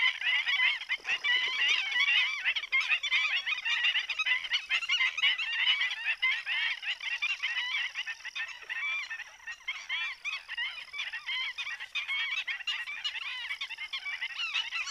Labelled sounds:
Black-winged Stilt (Himantopus himantopus)